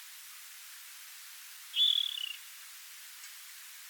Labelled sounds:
Water Rail (Rallus aquaticus)
- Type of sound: nocturnal flight call
- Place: Bremerhaven, Bremen, Germany
- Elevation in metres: 10
- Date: 2020-07-03 01:30